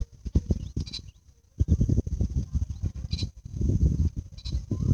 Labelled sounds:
Common Pheasant (Phasianus colchicus)
- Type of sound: call
- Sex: male
- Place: Danong Dafu Forest, Hualien County, Taiwan Province, Taiwan
- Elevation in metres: 190
- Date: 2019-03-17 14:30
- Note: In the pineapple field, mature male